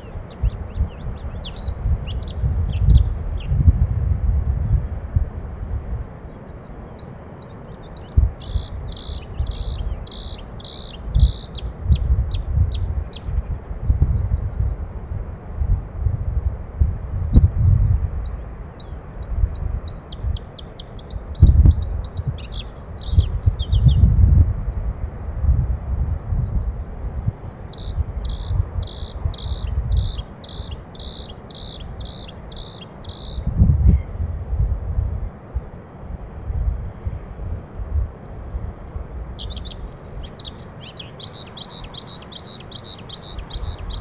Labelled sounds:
Bluethroat (Luscinia svecica)
- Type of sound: song